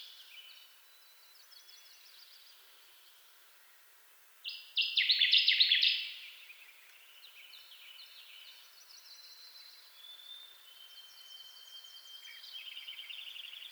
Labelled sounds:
Connecticut Warbler (Oporornis agilis)
- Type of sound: song